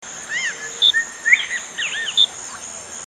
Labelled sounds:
Spot-bellied Bobwhite (Colinus leucopogon)
- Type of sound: call
- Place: La Ensenada, Costa Rica
- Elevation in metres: 10
- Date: 2006-07-02 08:45